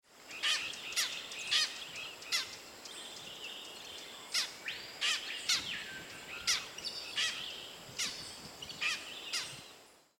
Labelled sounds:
Caica Parrot (Pyrilia caica)
- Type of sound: flight call
- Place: Reserve Naturelle des Nouragues, saut Parare, French Guiana
- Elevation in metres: 60
- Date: 2009-11-05